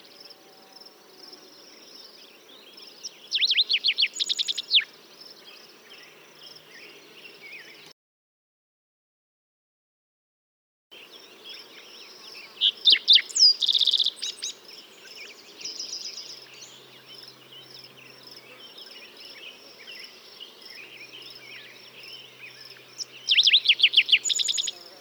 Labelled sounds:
Green-tailed Towhee (Pipilo chlorurus)
- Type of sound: song